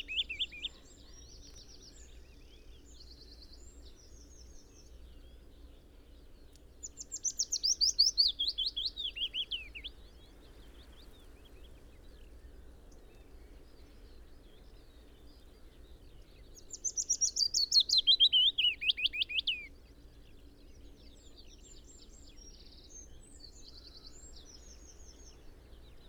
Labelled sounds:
Willow Warbler (Phylloscopus trochilus)
- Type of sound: song